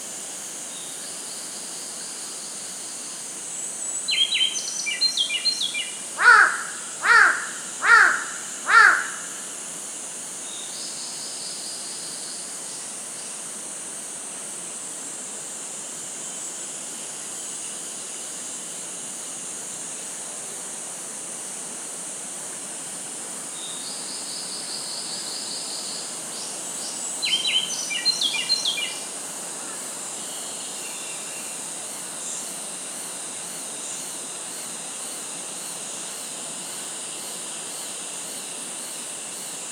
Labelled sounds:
Okinawa Robin (Larvivora namiyei)
- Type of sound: song